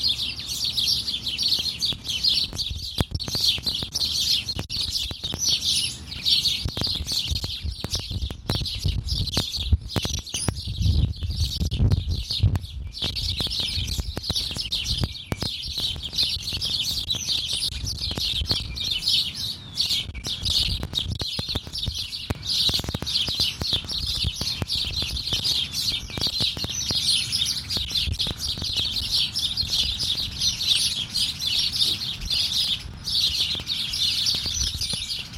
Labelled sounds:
House Sparrow (Passer domesticus)
- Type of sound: call